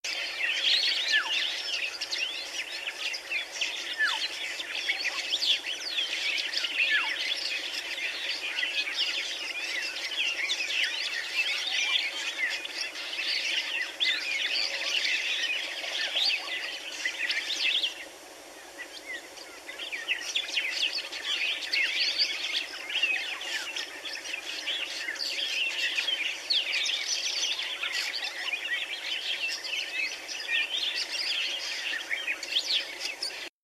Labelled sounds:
Black-bellied Starling (Notopholia corusca)
- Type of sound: call, song
- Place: Port Alfred, Eastern Cape, South Africa
- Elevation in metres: 0
- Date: 2014-07-11 10:32